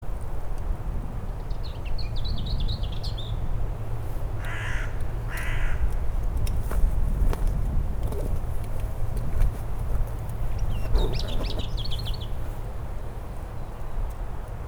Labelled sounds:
Lesser Whitethroat (Curruca curruca)
- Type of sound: song
- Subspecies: blythi
- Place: Noyabrsk, Gorod Noyabr'sk, Yamalo-Nenetskiy, Russian Federation
- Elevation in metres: 90
- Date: 2018-05-31 10:00